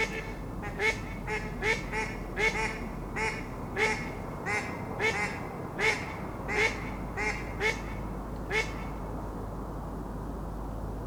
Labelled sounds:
Mallard (Anas platyrhynchos)
- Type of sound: autumn call